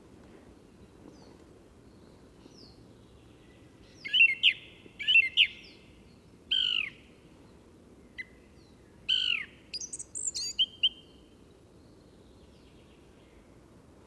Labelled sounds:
Song Thrush (Turdus philomelos)
- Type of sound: song